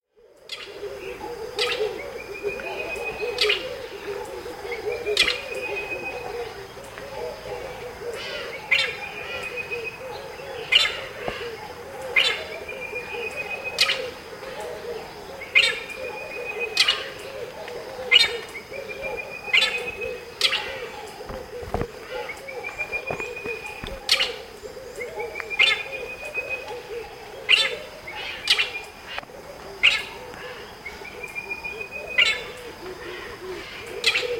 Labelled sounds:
Fork-tailed Drongo (Dicrurus adsimilis)
- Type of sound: call
- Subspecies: apivorus
- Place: Ngamiland South District, North West, Botswana
- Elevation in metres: 950
- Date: 2014-02-11 16:13